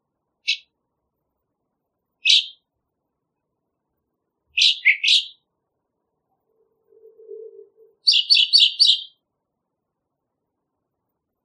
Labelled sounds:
Northern Mockingbird (Mimus polyglottos)
- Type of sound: call